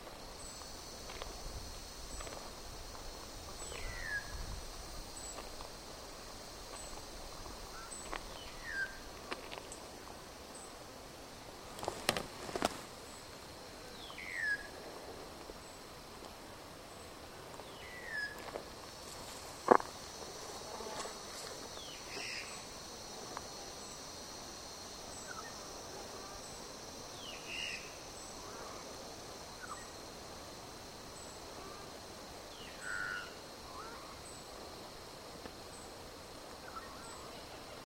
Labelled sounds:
Long-tailed Myna (Mino kreffti)
- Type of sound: call